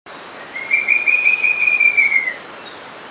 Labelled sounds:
Spot-breasted Antvireo (Dysithamnus stictothorax)
- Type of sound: song
- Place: Vila residencial usina GPS Copel, Antonina, Paraná, Brazil
- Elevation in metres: 130
- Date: 2017-11-08 09:34